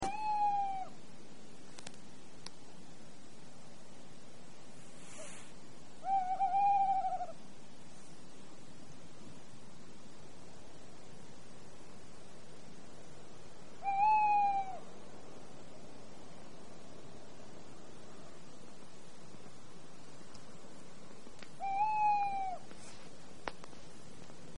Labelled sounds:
Tawny Owl (Strix aluco)
- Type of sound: call
- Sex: male
- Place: Marseille, Bouches-du-Rhône, Provence-Alpes-Côte d'Azur, France
- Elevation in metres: 200
- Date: 2015-02-07 19:30
- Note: Cri de chouette hulotte au dessus de la route de Morgiou en hiver 01/2015